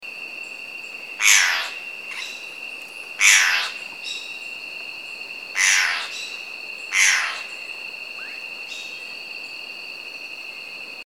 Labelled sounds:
Azure-hooded Jay (Cyanolyca cucullata)
- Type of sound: call
- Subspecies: cucullata
- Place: San Gerardo Biological Station, Guanacaste, Costa Rica
- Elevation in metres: 1200
- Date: 2019-02-07